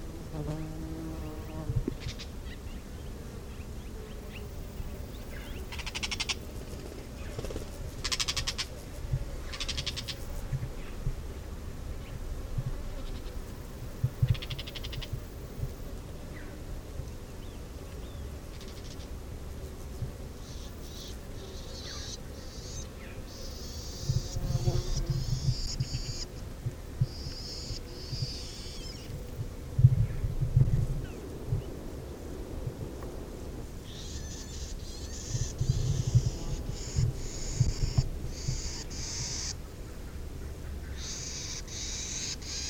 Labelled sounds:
Woodchat Shrike (Lanius senator)